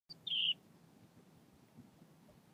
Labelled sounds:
Dunlin (Calidris alpina)
- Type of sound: flight call
- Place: Oder-Spree (near Spreenhagen), Brandenburg, Germany
- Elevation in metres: 40
- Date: 2015-09-13 06:35
- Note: Plovers or sandpipers or snipe? Habitat: lakes, gravel pit